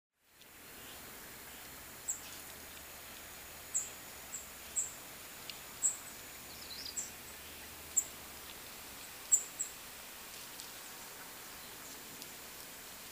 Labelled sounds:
Cape May Warbler (Setophaga tigrina)
- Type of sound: call
- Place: River Lakes Conservation Area near Viera, Brevard Co, Florida, United States
- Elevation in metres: 0
- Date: 2018-04-20 10:05